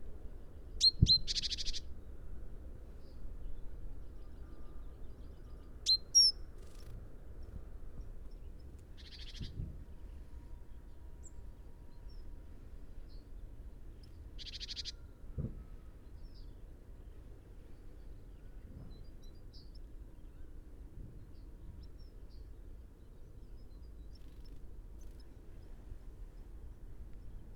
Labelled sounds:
Great Tit (Parus major)
- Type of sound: call
- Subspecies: newtoni
- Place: Ryedale District (near Helperthorpe), North Yorkshire, England, United Kingdom
- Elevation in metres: 90
- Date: 2018-04-06 06:37